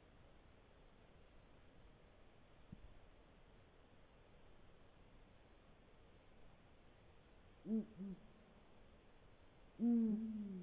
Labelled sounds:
Blakiston's Fish Owl (Bubo blakistoni)
- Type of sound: duet